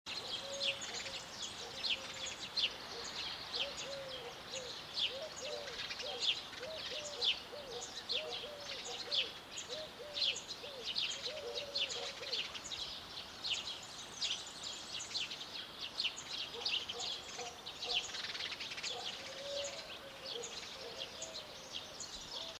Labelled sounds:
House Sparrow (Passer domesticus)
- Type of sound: call
- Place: adriano, dos hermanas, sevilla, andalucía, Spain
- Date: 2015-05-07